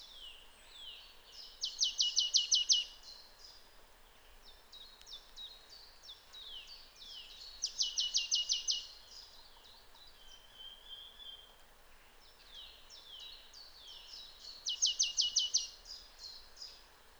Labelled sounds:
Marsh Tit (Poecile palustris)
- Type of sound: song
- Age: adult
- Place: Galez, Hautes-Pyrénées, Occitanie, France
- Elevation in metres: 460
- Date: 2020-04-04 09:26